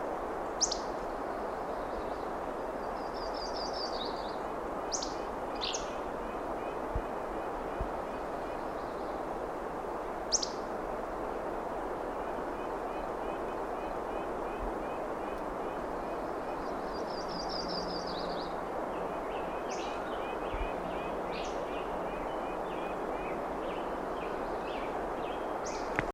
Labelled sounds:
Hammond's Flycatcher (Empidonax hammondii)
- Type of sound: song